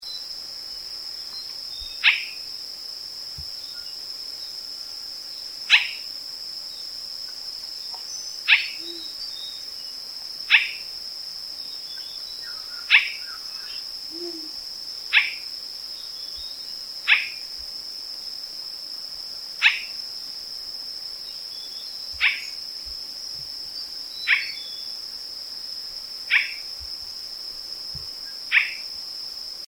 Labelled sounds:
Pale-shouldered Cicadabird (Edolisoma dohertyi)
- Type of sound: call
- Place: Sumba - forest patch km 51, Indonesia
- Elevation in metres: 650
- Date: 2015-06-16 09:00